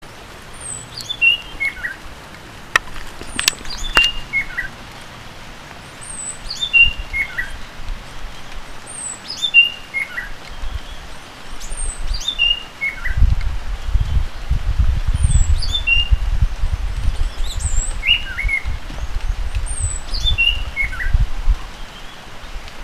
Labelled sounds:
Grey-breasted Wood Wren (Henicorhina leucophrys)
- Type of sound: song
- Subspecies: brunneiceps
- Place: El Cairo, Valle del Cauca, Colombia
- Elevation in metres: 1996
- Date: 2017-05-21 11:56